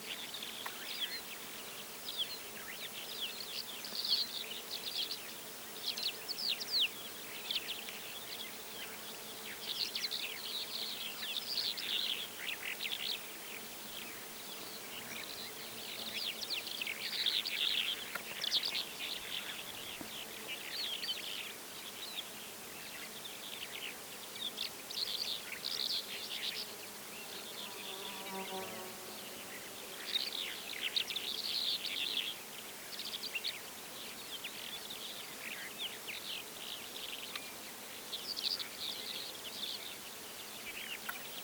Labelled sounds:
Bimaculated Lark (Melanocorypha bimaculata)